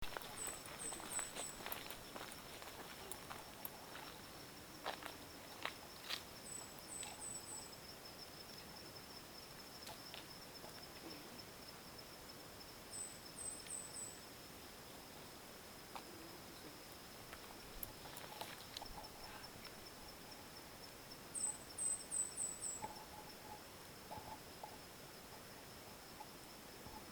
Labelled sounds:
Sao Francisco Sparrow (Arremon franciscanus)
- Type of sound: song
- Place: Montes Claros, Minas Gerais, Brazil
- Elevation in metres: 650
- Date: 2013-01-10 08:30